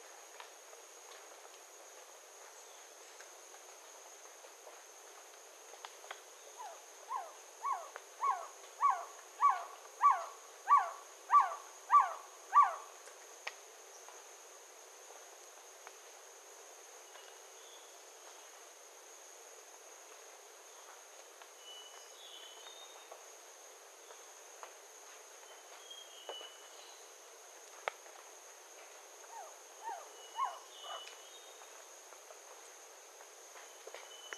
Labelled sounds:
Choco Trogon (Trogon comptus)